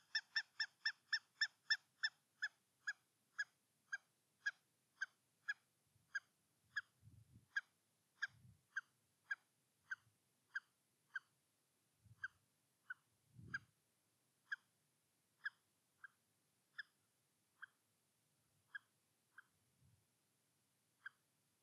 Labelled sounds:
White-tailed Ptarmigan (Lagopus leucura)